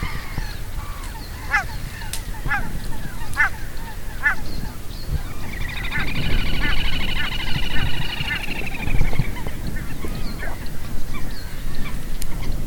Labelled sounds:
Little Grebe (Tachybaptus ruficollis)
- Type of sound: call
- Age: adult
- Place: Great Britain (near Dunwich), Suffolk, England, United Kingdom
- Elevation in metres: 0
- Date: 2021-04-04 08:00
- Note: Recorded at Minsmere RSPB